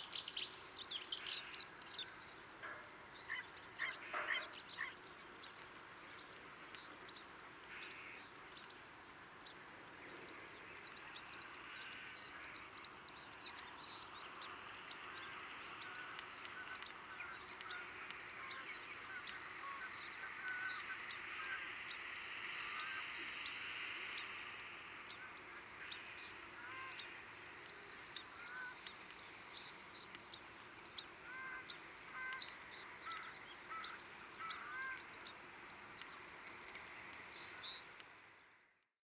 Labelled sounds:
Zitting Cisticola (Cisticola juncidis)
- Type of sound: song